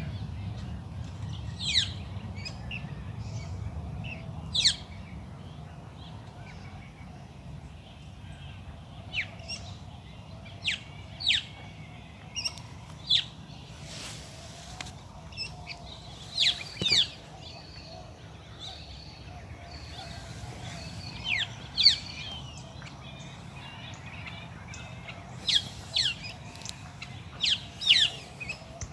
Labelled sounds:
Australasian Figbird (Sphecotheres vieilloti)
- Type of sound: song